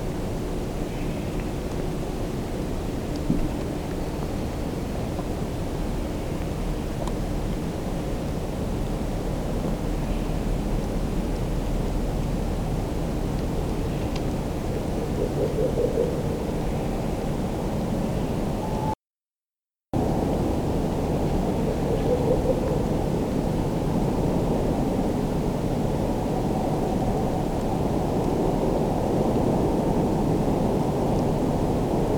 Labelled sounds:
Ural Owl (Strix uralensis)
- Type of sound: alarm call